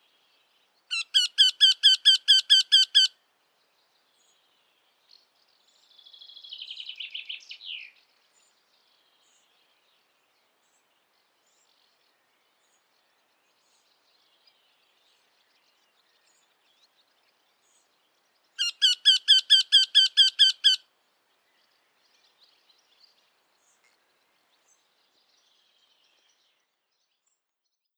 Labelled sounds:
Eurasian Wryneck (Jynx torquilla)
- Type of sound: song